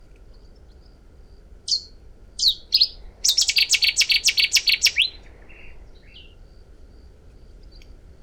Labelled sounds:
Cetti's Warbler (Cettia cetti)
- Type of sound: song
- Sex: male
- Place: Hyères, Var, Provence-Alpes-Côte d'Azur, France
- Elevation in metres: 0
- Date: 2020-04-30 16:56